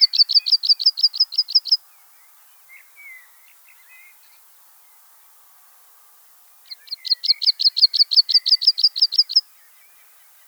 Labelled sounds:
Meadow Pipit (Anthus pratensis)